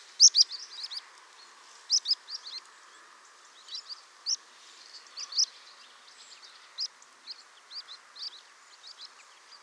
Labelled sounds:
Water Pipit (Anthus spinoletta)
- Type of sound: flight call, various calls
- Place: Biscarrosse, Landes, Nouvelle-Aquitaine, France
- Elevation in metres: 20
- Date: 2019-10-27 08:00